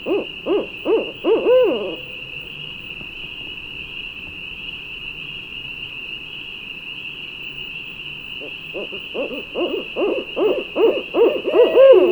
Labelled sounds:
Barred Owl (Strix varia)
- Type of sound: duet